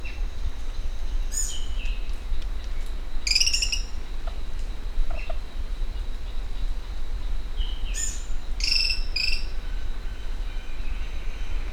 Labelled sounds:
Drab-breasted Bamboo Tyrant (Hemitriccus diops)
- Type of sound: song
- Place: Macarani, Bahia, Brazil
- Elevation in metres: 320
- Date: 2016-09-21 09:00